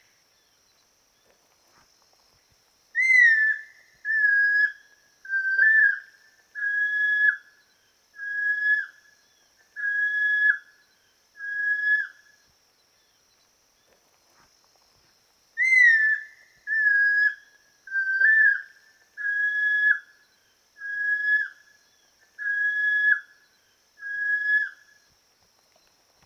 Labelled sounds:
North Island Brown Kiwi (Apteryx mantelli)
- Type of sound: call
- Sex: male
- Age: adult
- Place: Te Tii, Far North District, Northland, New Zealand
- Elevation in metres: 40
- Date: 2022-11-26 23:30
- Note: Calls from single male at midnight